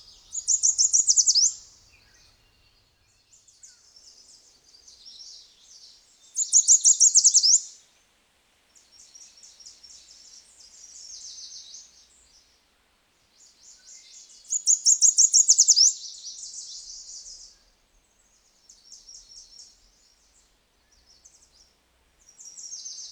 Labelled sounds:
American Yellow Warbler (Setophaga aestiva)